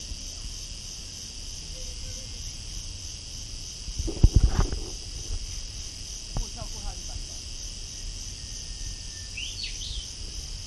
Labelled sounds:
Brown-flanked Bush Warbler (Horornis fortipes)
- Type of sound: song
- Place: 祥莉花園, Hsinchu County, Taiwan
- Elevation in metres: 1000
- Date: 2022-08-14 16:22